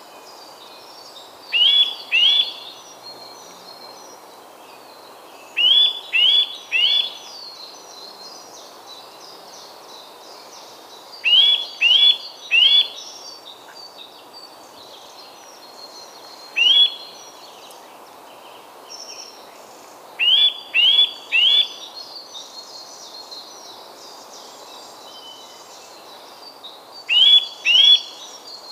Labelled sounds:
Eurasian Nuthatch (Sitta europaea)
- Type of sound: song